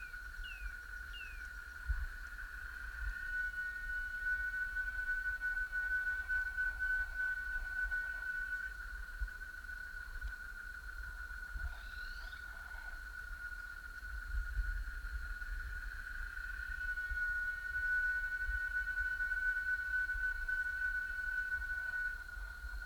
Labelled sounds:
Black-tailed Myiobius (Myiobius atricaudus)